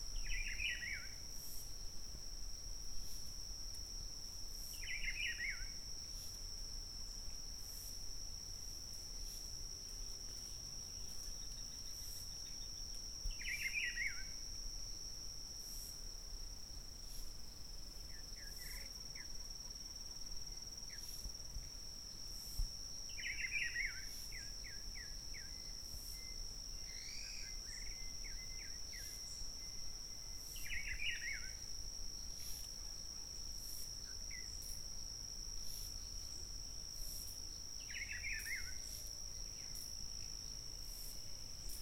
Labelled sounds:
Rufous-browed Peppershrike (Cyclarhis gujanensis)
- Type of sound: song